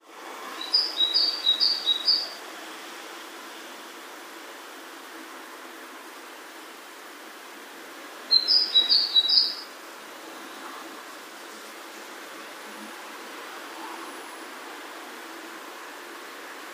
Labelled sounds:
Great Tit (Parus major)
- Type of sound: song
- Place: Villeurbanne, Rhône, Auvergne-Rhône-Alpes, France
- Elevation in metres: 180
- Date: 2016-09-22 16:00